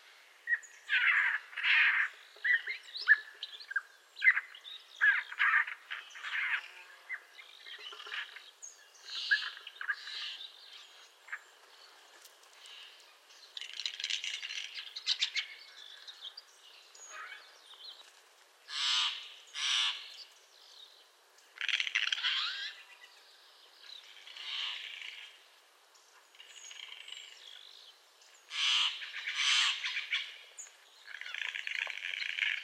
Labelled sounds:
Steller's Jay (Cyanocitta stelleri)
- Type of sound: call